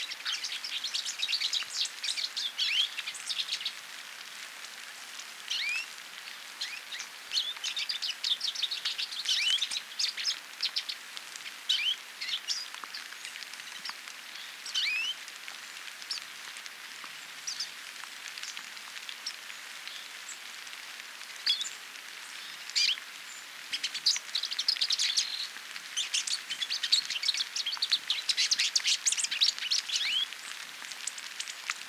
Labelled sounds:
Black-chinned Siskin (Spinus barbatus)